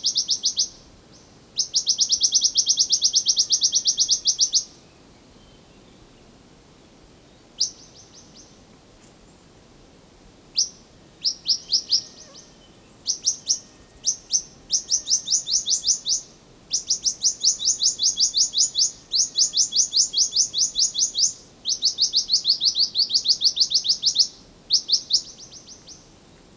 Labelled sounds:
Chinese Leaf Warbler (Phylloscopus yunnanensis)
- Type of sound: song